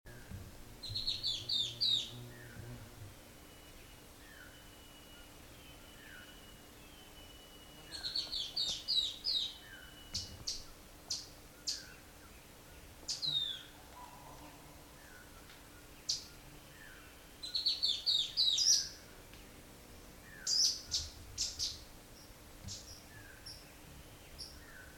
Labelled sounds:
Black-throated Antbird (Myrmophylax atrothorax)
- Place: PNN Chiribiquete, cunaré- Amú, Colombia
- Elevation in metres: 350
- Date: 2001-01-02